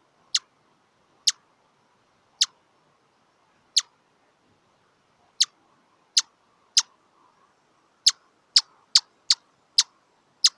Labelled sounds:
White-vented Plumeleteer (Chalybura buffonii)
- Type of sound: song